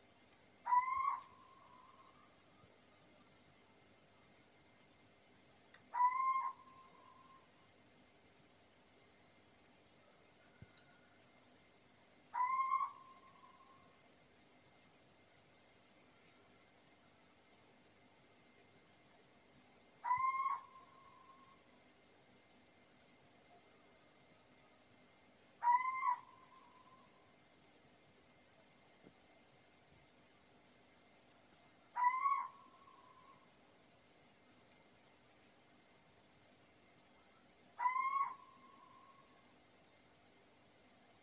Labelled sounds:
Little Owl (Athene noctua)
- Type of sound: song